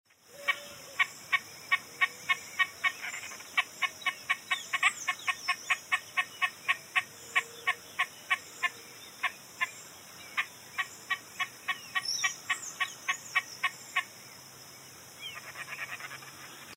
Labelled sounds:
Henna-capped Foliage-gleaner (Clibanornis rectirostris)
- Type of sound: song
- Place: Fazenda Jaborandi, Rio Camanducaia, Amparo, São Paulo, Brazil
- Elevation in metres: 750
- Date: 2014-12-19 09:00